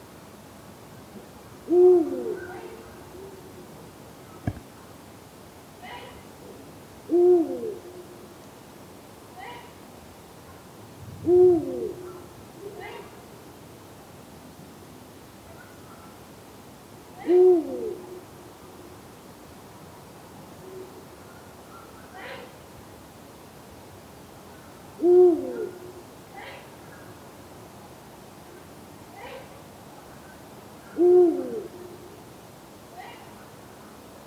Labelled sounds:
Eurasian Eagle-Owl (Bubo bubo)
- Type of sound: song
- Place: Arrondissement Antwerpen (near Kalmthout), Antwerp, Flanders, Belgium
- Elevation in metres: 20
- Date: 2023-02-16 09:00